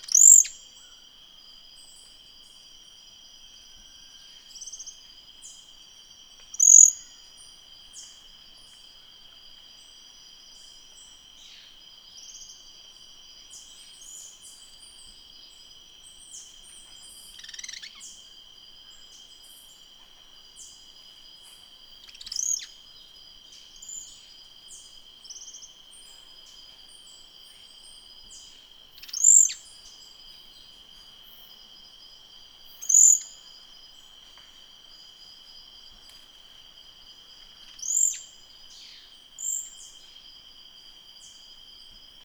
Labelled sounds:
White-bibbed Manakin (Corapipo leucorrhoa)
- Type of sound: lekking